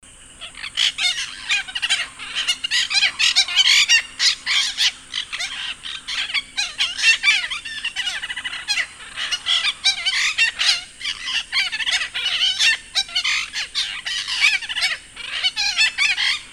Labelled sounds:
Golden-collared Macaw (Primolius auricollis)
- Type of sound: duet
- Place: Passo do Lontra, Pantanal de Miranda, MS, Brazil
- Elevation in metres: 90
- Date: 2014-08-17 10:30